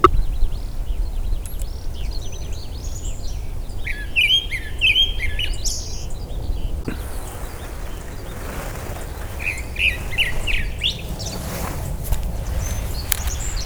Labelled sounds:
Grey-backed Thrush (Turdus hortulorum)
- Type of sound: song